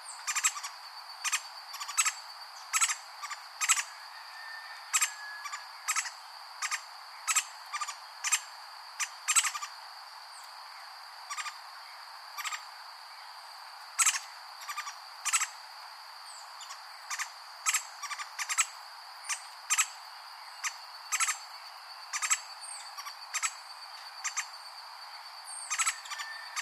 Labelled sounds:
Guayaquil Woodpecker (Campephilus gayaquilensis)
- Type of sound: call